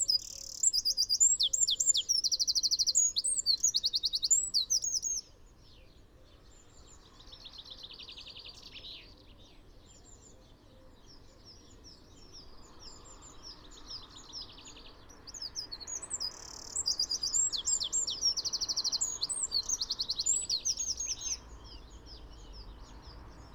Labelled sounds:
Eurasian Wren (Troglodytes troglodytes)
- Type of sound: song